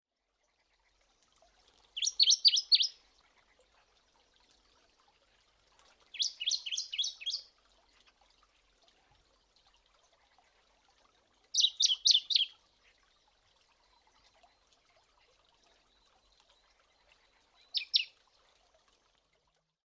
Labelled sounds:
Dusky Warbler (Phylloscopus fuscatus)
- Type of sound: subsong
- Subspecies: fuscatus
- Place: Khurkh Bird Ringing Station, Binder, Khentii, Mongolia
- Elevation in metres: 1100
- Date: 2022-08-28 06:30